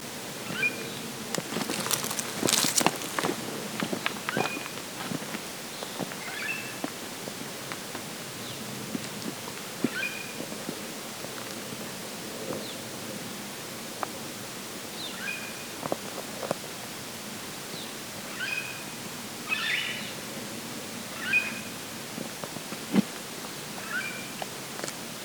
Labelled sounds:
Lilac-crowned Amazon (Amazona finschi)
- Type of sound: call
- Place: Rancho Santa Barbara, Sonora, Mexico
- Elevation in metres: 1300
- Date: 2016-12-16 17:15
- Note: Lilac-crowned Amazons were seen flying overhead several times throughout the day, but unknown if all were the same individual(s). This individual flew in and perched alone at the top of a bare tree. Same individual as XC347889. Amplified (32.3dB)